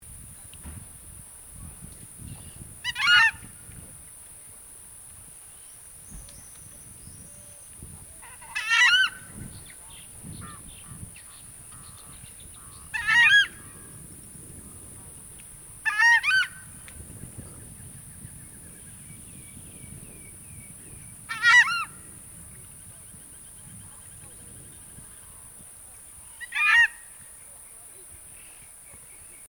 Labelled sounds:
Southern Screamer (Chauna torquata)
- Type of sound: call
- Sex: female, male
- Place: Transpantaneira south of Pixaim, MT, Brazil
- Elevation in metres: 110
- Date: 2019-09-06 15:30
- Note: About 50m away in marshy vegetation